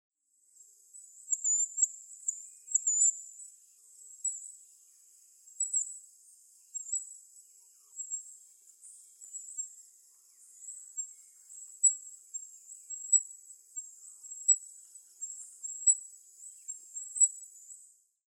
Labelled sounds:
Small Minivet (Pericrocotus cinnamomeus)
- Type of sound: call
- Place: Road to Chidya Tapu, South Andaman County, Andaman and Nicobar Islands, India
- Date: 2017-04-25 6:00